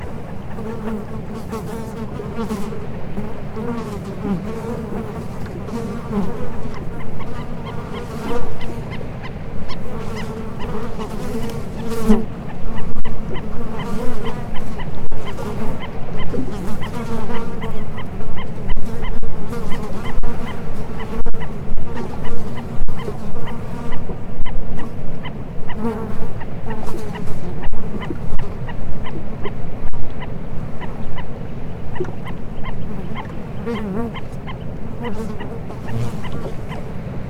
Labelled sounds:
Sand-colored Nighthawk (Chordeiles rupestris)
- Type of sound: call
- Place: 200 m along Rio Beni, downstream from Cachuela Esperanza, Beni, BO, Bolivia
- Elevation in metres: 150
- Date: 2005-10-20 12:35
- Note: Habitat: Sand island. Weather: Hot, humid, sunny. Distance to observer: 10m. Id-ed by: Sight. Sex of main vocalizer: Male. Number vocalizing: 2